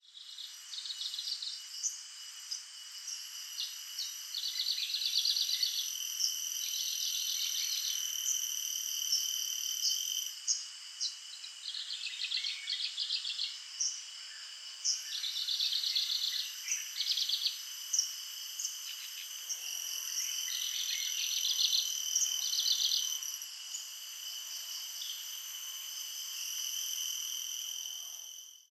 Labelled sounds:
Arctic Warbler (Phylloscopus borealis)
- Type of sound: call, subsong
- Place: Chek Jawa, Pulau Ubin, Singapore
- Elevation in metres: 30
- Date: 2021-04-11 08:30